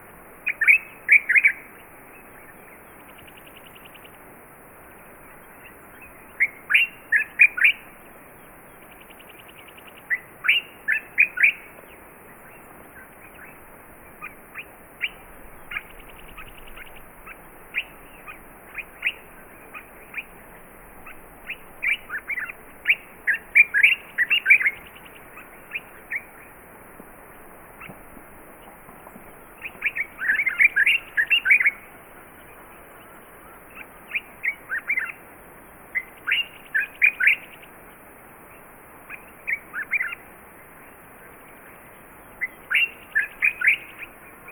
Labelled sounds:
Dark-capped Bulbul (Pycnonotus tricolor)
- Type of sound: song
- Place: Banda-cottage, forest edge, agricultur landscape, Mafwemiro forest, Mpwapwa, Dodoma Region, Tanzania
- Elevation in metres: 1864
- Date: 2019-06-18 06:29
- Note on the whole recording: Volume increase applied using Audacity. Also, applied a an aggressive Stop band filter